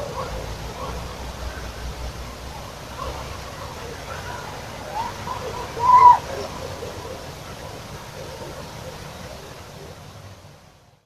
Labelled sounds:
Little Owl (Athene noctua)
- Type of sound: song